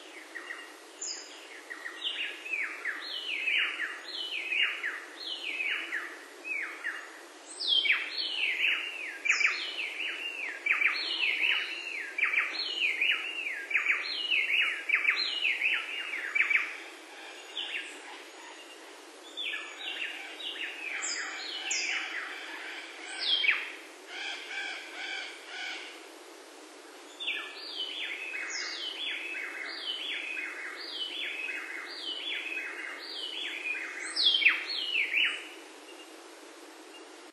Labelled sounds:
Moustached Wren (Pheugopedius genibarbis)